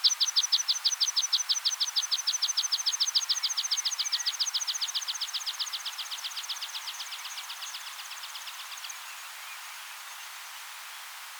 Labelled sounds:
Meadow Pipit (Anthus pratensis)
- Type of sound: song